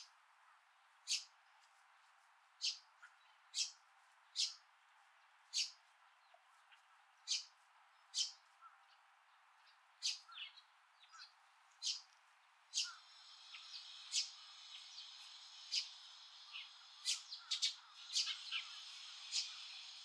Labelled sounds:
Eurasian Tree Sparrow (Passer montanus)